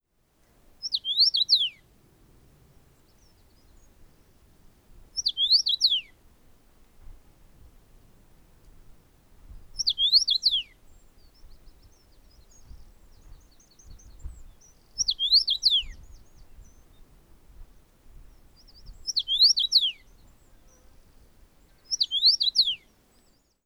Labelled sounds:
Common Rosefinch (Carpodacus erythrinus)
- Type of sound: song
- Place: Inishbofin, Galway, County Galway, Ireland
- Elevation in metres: 20
- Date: 2019-06-14 10:30
- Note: Song from a one-year-old male (plumage lacked red)